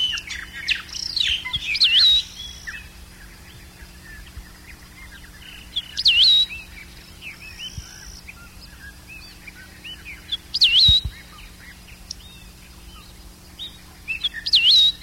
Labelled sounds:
Wedge-tailed Grass Finch (Emberizoides herbicola)
- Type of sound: song